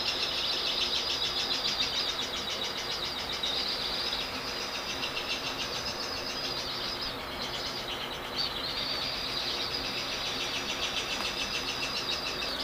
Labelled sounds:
Yellow-crowned Night Heron (Nyctanassa violacea)